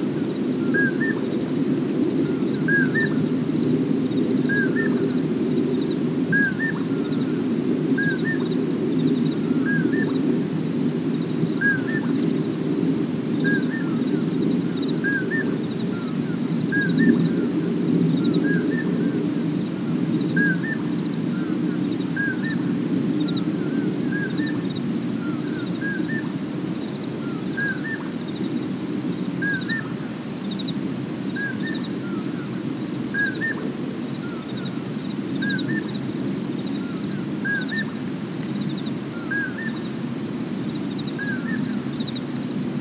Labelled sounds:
Common Poorwill (Phalaenoptilus nuttallii)
- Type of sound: song